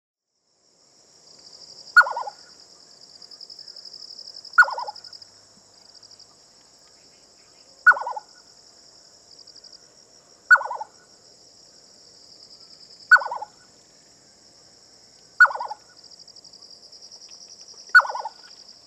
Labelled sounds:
Jerdon's Nightjar (Caprimulgus atripennis)
- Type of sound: song
- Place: Bundala Ramsar Wetland, Sri Lanka
- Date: 2016-03-27 5:30